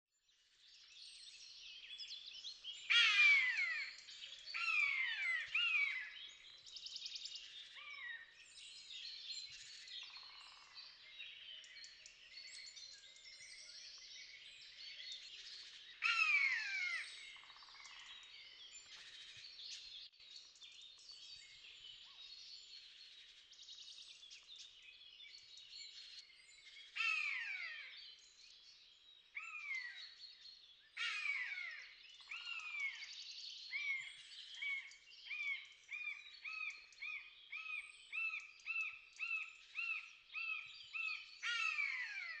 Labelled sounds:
Common Buzzard (Buteo buteo)
- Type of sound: flight call, song
- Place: Ermita de San Bartolomé, León, Castilla y León, Spain
- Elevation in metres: 1100
- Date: 2021-05-15 08:00